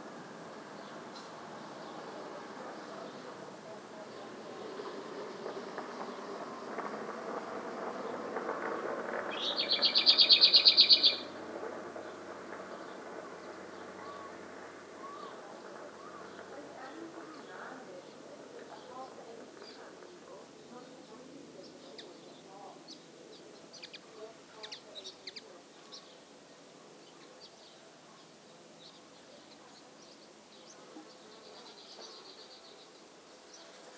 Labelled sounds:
Lesser Whitethroat (Curruca curruca)